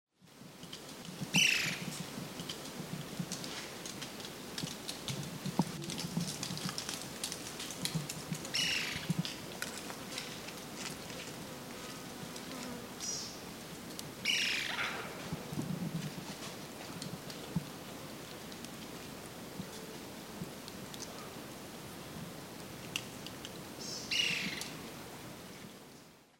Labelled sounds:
Streak-headed Woodcreeper (Lepidocolaptes souleyetii)
- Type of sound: call
- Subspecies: souleyetii
- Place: Reserva Natural La Ceiba (Zapotillo - Loja) Cabeza de Toro, Ecuador
- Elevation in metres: 460
- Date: 2014-09-02 08:00